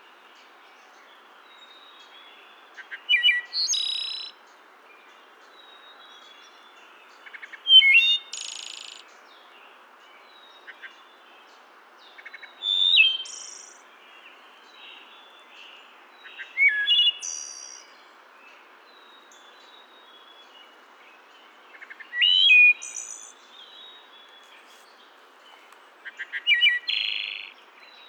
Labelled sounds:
Wood Thrush (Hylocichla mustelina)
- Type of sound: song